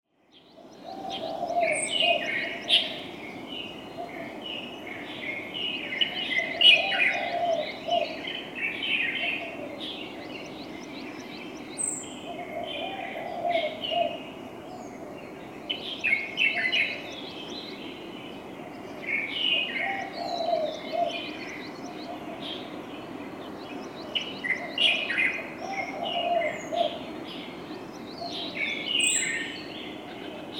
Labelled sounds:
Pale Thrush (Turdus pallidus)
- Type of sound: call
- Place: Tianlin Community, Shanghai, China
- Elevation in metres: 10
- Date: 2022-03-11 06:00